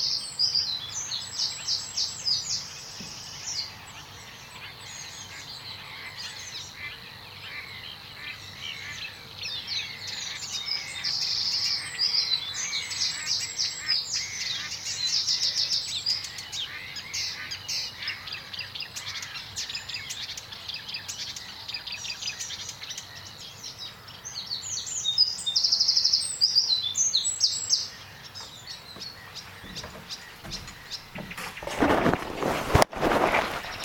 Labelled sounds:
Savi's Warbler (Locustella luscinioides)
- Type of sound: song